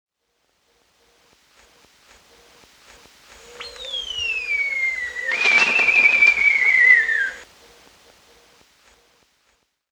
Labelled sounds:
Yellow-knobbed Curassow (Crax daubentoni)
- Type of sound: alarm call, song
- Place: Hato Pinero, Venezuela
- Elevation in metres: 150
- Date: 2006-11-23 6:00
- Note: score for first note (song?)